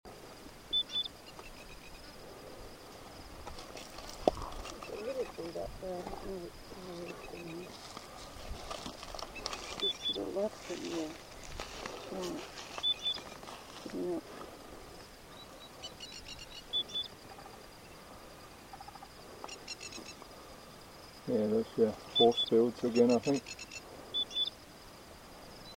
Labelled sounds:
Yellow Chat (Epthianura crocea)
- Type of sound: call
- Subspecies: crocea
- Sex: male
- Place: Lake Argyle, Western Australia, Australia
- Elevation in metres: 100
- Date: 2015-10-25 08:30
- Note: Male calling on Chat island